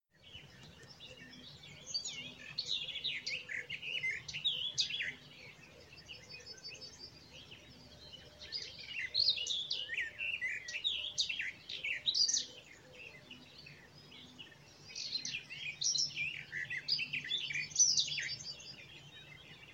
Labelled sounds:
Garden Warbler (Sylvia borin)
- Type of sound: song
- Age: adult
- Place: Ludwigsburg (near Schwieberdingen), Stuttgart, Baden-Württemberg, Germany
- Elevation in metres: 280
- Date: 2021-07-10 07:00
- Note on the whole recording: long version of XC662256, no modifications 1st male